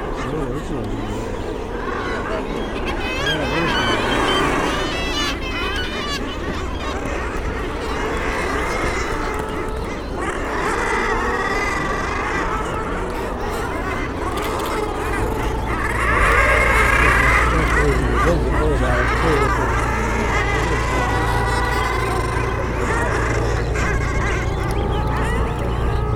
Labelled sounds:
Common Murre (Uria aalge)